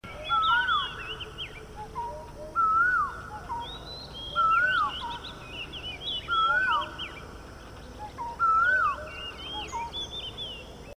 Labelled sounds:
Asian Koel (Eudynamys scolopaceus)
- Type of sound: call
- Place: ตำบล บางม่วง, อำเภอ ตะกั่วป่า, พังงา, Thailand
- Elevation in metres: 10
- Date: 2019-02-21 8:56